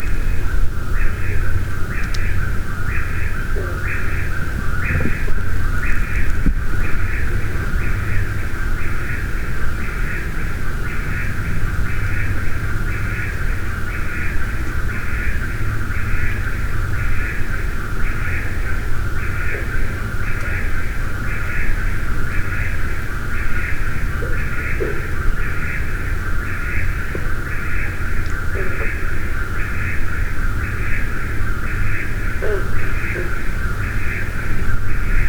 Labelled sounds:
Eastern Whip-poor-will (Antrostomus vociferus)
- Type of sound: duet, song, dog barking in distance, nearby dog walking
- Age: adult
- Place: East Bass Lake, Forsyth Township (near Gwinn), Marquette County, Michigan, United States
- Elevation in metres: 340
- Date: 2022-06-11 23:00
- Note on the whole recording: Unmodified recording except for cutting ends. Continuation of recording after XC731305 with recordist standing in same place, but now the single voice had been joined by a second voice a split second later, giving a slightly syncopated effect. The duet makes a more blurred sonogram than in XC731305. The voices became more distant as the recording proceeded. After the final burst of song shortly before 5 minutes, the voices became silent or too distant for the microphone to record them, but I recorded almost 3 more minutes before stopping in case the voices resumed. Those 3 minutes have been cut from the recording. This last recording was at 11:12 pm. The temperature was in the high 30s F. The night was clear and calm, and slightly more than half moon shone in the sky. See XC731305 for other details about habitat